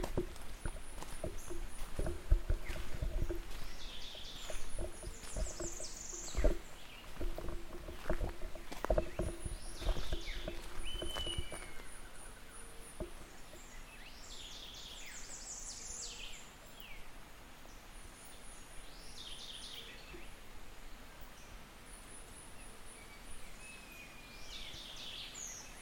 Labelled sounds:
Grey-lined Hawk (Buteo nitidus)
- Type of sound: song
- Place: Distracción, La Guajira, Colombia
- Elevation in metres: 500
- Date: 2016-07-02 09:00
- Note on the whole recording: same individual XC343324